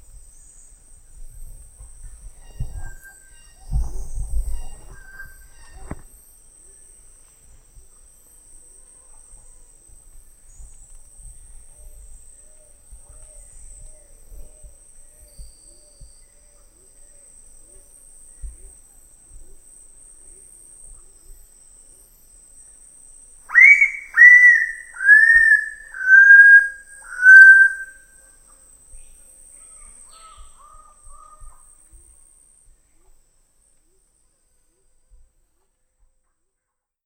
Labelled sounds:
Pale-billed Sicklebill (Drepanornis bruijnii)
- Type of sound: song